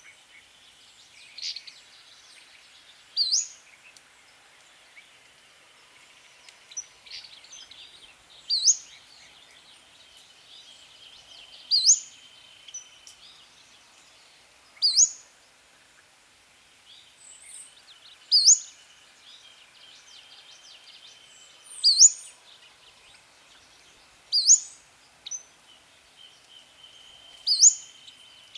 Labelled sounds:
Pacific-slope Flycatcher (Empidonax difficilis)